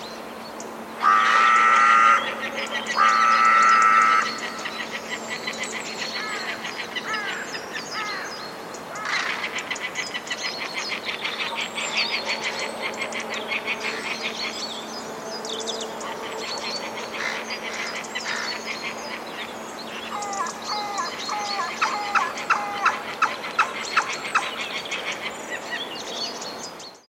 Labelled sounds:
Peregrine Falcon (Falco peregrinus)
- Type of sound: alarm call